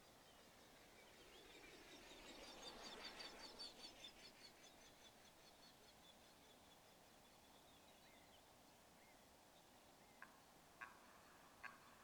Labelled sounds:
Red-throated Loon (Gavia stellata)
- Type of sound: flight call